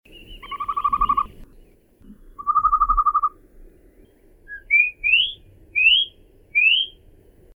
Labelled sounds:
Slender-billed Scimitar Babbler (Pomatorhinus superciliaris)
- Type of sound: song
- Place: Eaglenst wild life sanctuary Arunchal pradesh, India
- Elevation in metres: 2200
- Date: 2014-05-18 15:30